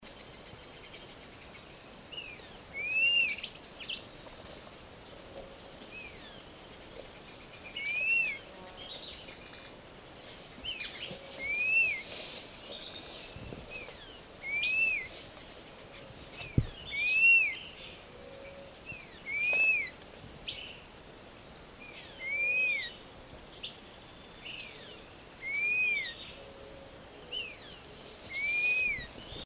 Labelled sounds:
Chestnut-capped Puffbird (Bucco macrodactylus)
- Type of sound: song
- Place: Caño Lagunilla - Morelia, Caquetá, Colombia
- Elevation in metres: 240
- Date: 2022-01-12 08:30